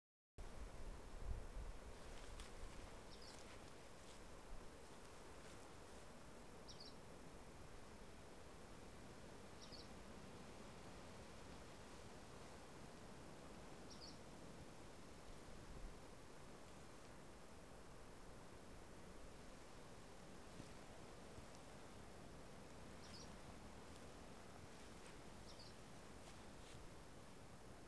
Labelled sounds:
Hume's Leaf Warbler (Phylloscopus humei)
- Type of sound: call
- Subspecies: humei
- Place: Christiansø, Ertholmene, Denmark
- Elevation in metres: 0
- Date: 2021-11-17 15:41